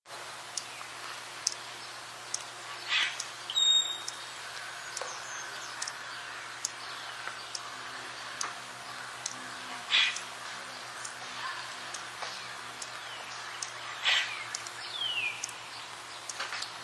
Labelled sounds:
Common Grackle (Quiscalus quiscula)
- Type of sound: song
- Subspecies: versicolor
- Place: My old yard, Ossining, New York, United States
- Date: 2011-04-24 15:00